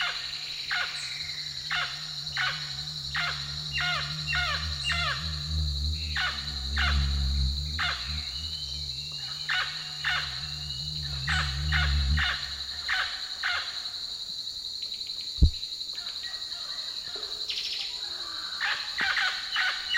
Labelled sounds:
Southern Mealy Amazon (Amazona farinosa)